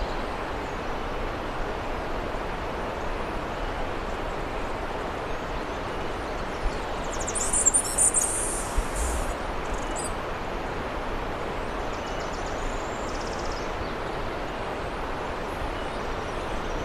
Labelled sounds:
Slaty Finch (Haplospiza rustica)
- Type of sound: song